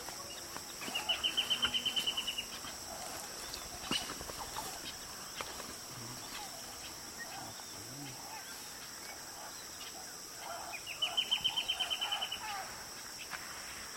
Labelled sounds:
Dusky Antbird (Cercomacroides tyrannina)
- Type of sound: call
- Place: Chile, South of SiksaTingni, Honduras
- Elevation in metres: 150
- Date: 2017-05-14 07:30